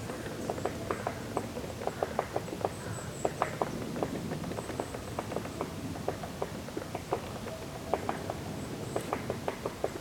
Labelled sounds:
Black Woodpecker (Dryocopus martius)
- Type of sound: call